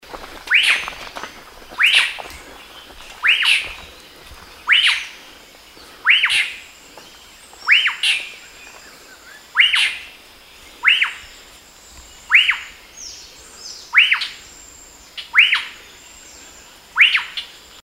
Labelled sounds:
Yellow-breasted Boubou (Laniarius atroflavus)
- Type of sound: duet, song
- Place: Mount Cameroon, Cameroon
- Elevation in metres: 1300
- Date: 2012-03-27
- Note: two birds in thick forest near camp one